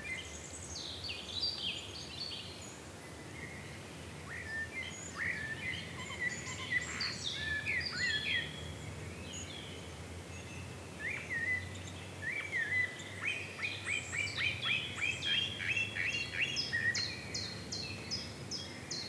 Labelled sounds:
Common Blackbird (Turdus merula)